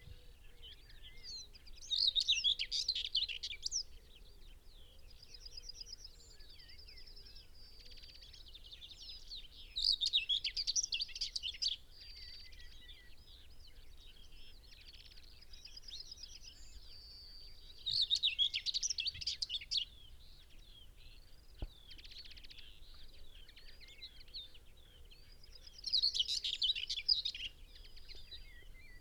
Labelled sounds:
Common Whitethroat (Curruca communis)
- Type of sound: song